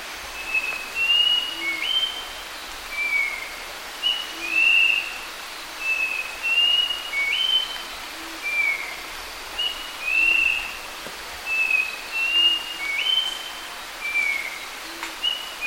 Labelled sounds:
Great Shortwing (Heinrichia calligyna)
- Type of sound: song